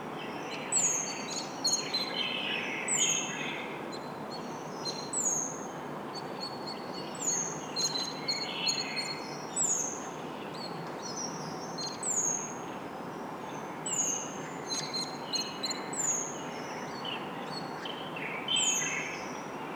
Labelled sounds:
Chinese Blackbird (Turdus mandarinus)